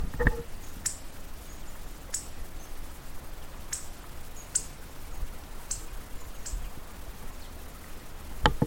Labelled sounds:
Hawfinch (Coccothraustes coccothraustes)
- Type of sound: call
- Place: Cérilly, Allier, Auvergne-Rhône-Alpes, France
- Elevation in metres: 320
- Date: 2015-01-01 09:00